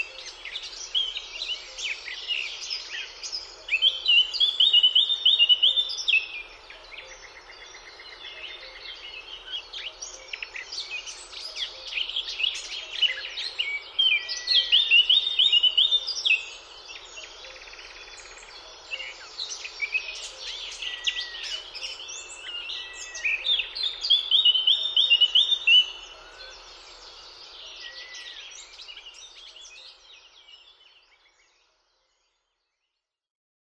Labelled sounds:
Eurasian Blackcap (Sylvia atricapilla)
- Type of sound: song